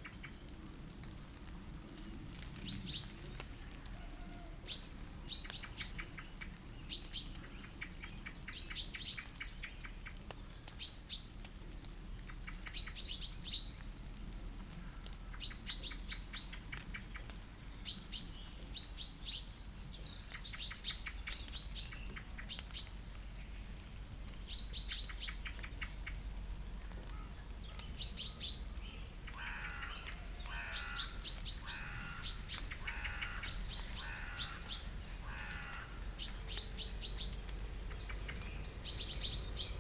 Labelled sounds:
Common Chaffinch (Fringilla coelebs)
- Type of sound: call